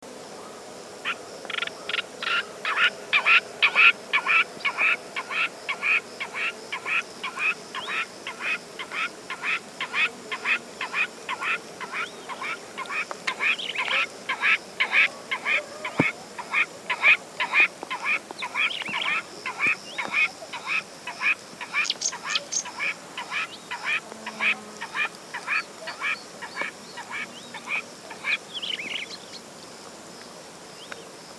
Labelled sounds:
Northern Black Korhaan (Afrotis afraoides)
- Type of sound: song
- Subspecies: afraoides
- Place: Benfontijn Gamereserve, Lejweleputswa, Free State, South Africa
- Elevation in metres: 1200
- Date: 2013-02-06